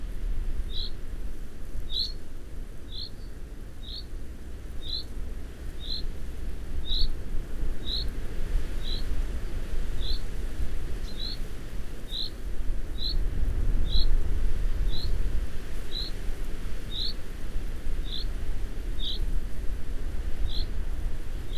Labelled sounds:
Common Chaffinch (Fringilla coelebs)
- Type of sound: call
- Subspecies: coelebs
- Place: Ryedale District, (near West Lutton), North Yorkshire, England, United Kingdom
- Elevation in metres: 110
- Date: 2019-03-22 07:22